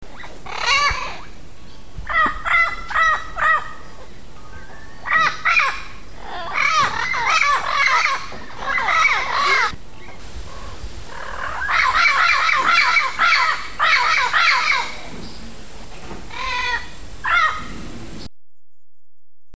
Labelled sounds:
Turquoise-fronted Amazon (Amazona aestiva)
- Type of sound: call
- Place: Pantanal do Miranda - MS, Brazil
- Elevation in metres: 100
- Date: 2010-05-17 17:25